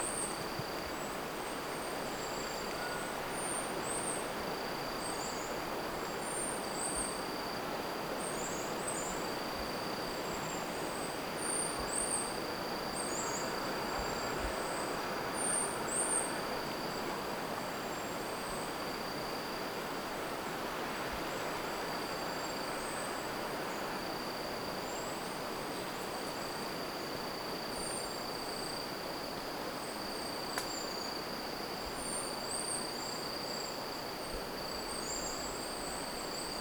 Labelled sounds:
Bagobo Babbler (Leonardina woodi)
- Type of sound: song
- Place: Mount Kitanglad, Mindanao, Philippines
- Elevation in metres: 1800
- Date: 2014-03-23 12:00
- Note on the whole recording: A skulking Bagobo Babbler was seen well (but brief) 3 to 4 times at 1.800 masl along trail above Del Monte Lodge. It was discovered at 12:05 pm by its call